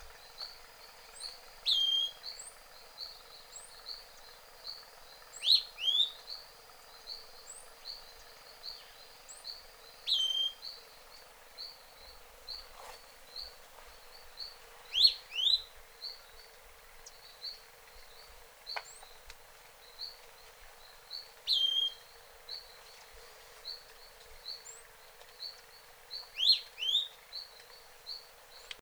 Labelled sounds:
Fuscous Flycatcher (Cnemotriccus fuscatus)
- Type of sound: song